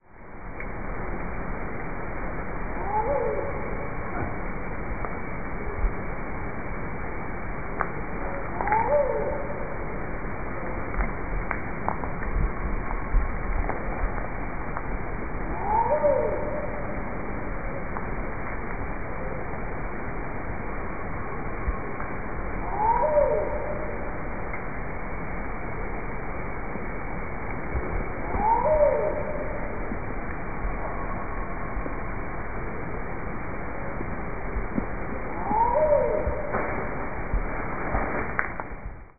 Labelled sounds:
Long-tailed Potoo (Nyctibius aethereus)
- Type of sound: call
- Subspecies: longicaudatus
- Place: Manaus. INPA tower on ZF-2, Brazil
- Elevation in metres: 110
- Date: 2020-03-07 21:00